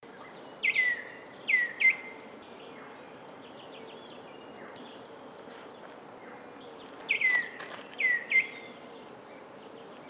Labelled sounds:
African Emerald Cuckoo (Chrysococcyx cupreus)
- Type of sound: song
- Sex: male
- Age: adult
- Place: Cheringoma, Sofala, Mozambique
- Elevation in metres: 260
- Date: 2019-12-14 06:30
- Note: Two song phrases from a male bird singing from a dead tree in a clearing surrounded by forest in summer in the Coutadas of Mozambique